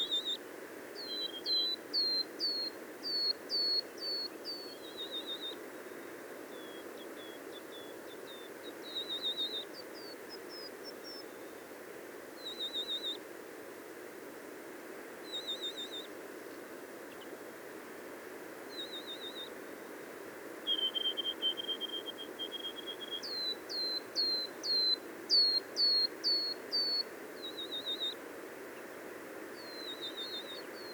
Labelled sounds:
Eastern Ground Parrot (Pezoporus wallicus)
- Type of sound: song